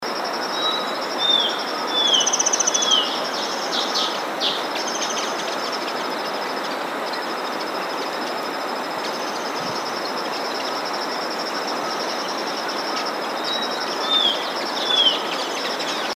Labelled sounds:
Black-winged Cuckooshrike (Lalage melaschistos)
- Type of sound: song
- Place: Mishmi Hills, nr Tawarigaon (1), Arunachal Pradesh, India
- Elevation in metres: 900
- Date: 2013-04-13 09:20